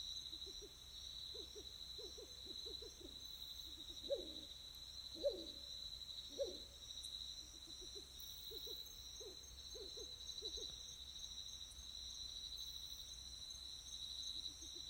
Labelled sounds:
Mottled Owl (Strix virgata)